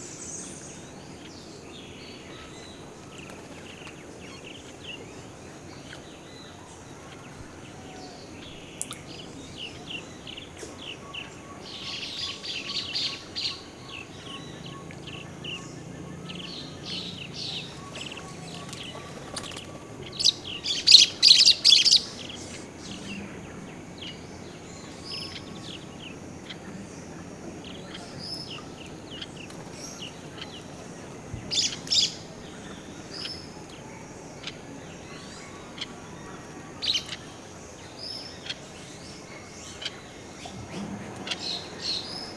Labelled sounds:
Social Flycatcher (Myiozetetes similis)
- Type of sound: song
- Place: Reserva Natural Playa Guio, San José del Guaviare, Guaviare, Colombia
- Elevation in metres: 180
- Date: 2013-07-02 08:20